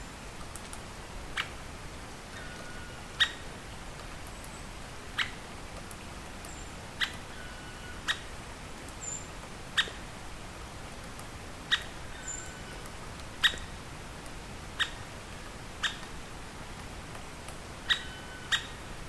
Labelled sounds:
Eurasian Three-toed Woodpecker (Picoides tridactylus)
- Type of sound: alarm call